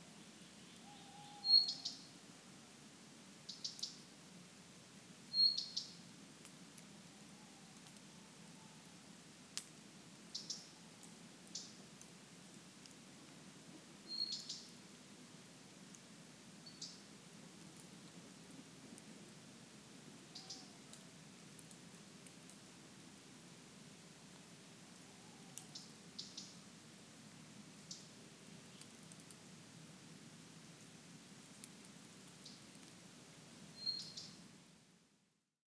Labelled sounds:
Common Redstart (Phoenicurus phoenicurus)
- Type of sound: call